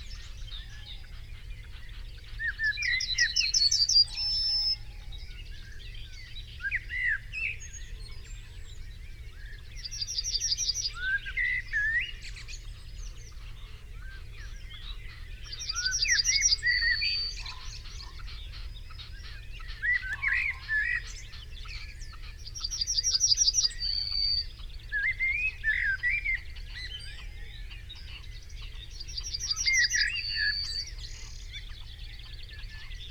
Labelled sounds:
Yellowhammer (Emberiza citrinella)
- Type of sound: song